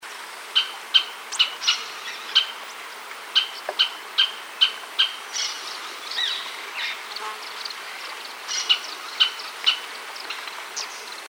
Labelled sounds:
Grey-capped Flycatcher (Myiozetetes granadensis)
- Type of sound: call
- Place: Concesion para Conservacion Yurua Breu, Peru
- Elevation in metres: 240
- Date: 1999-09-10 12:20
- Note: Forest edge beside Rio Breu